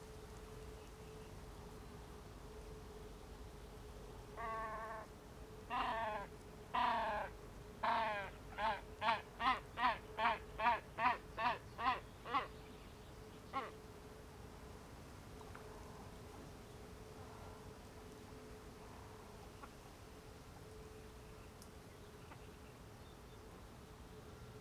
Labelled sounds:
Great Crested Grebe (Podiceps cristatus)
- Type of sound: call
- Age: adult
- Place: Gmina Rydzyna (near Dąbcze), leszczyński, Wielkopolskie, Poland
- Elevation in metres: 90
- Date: 2021-06-23 11:00
- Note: Small water reservoir (ca. 40 ha). Recorder Zoom H1n. No edit